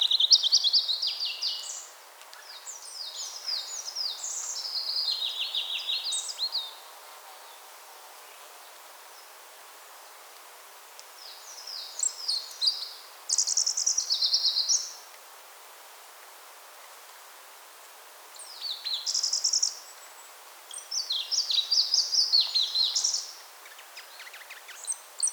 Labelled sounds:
Pallas's Leaf Warbler (Phylloscopus proregulus)
- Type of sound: song
- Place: Baikal Ringing Station, Tankhoy, Irkutsk, Russian Federation
- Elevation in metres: 440
- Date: 2018-05-15 14:20